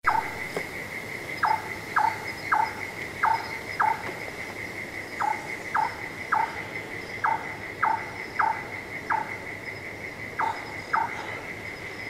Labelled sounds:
Large-tailed Nightjar (Caprimulgus macrurus)
- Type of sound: call
- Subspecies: schlegelii
- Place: Maroochy Wetlands, Bli Bli, Queensland, Australia
- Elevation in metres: 10
- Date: 2014-10-21 23:30
- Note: At the time the most southern sighting of this species in the world (surpassed that same year less then 10 south). The bird flew over our heads next to a forest-fringed wetland